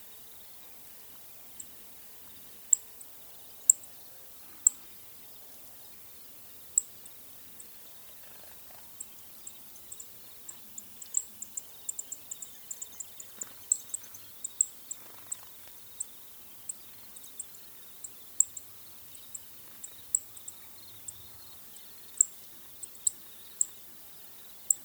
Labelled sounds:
Bell's Sparrow (Artemisiospiza belli)